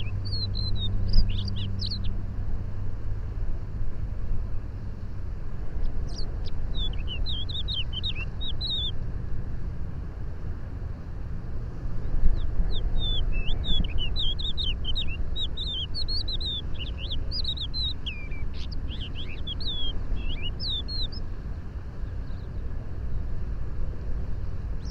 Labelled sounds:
Crested Lark (Galerida cristata)
- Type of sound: song